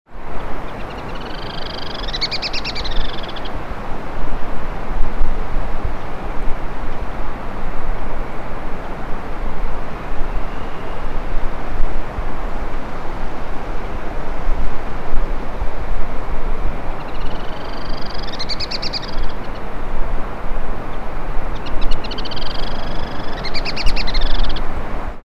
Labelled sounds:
Royal Cinclodes (Cinclodes aricomae)
- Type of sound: song
- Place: Abra Malaga, Cusco, Peru
- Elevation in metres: 4200
- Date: 2009-11-17 10:35
- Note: One bird of a pair, singing (with wing-raising display) from high in a Gynoxys tree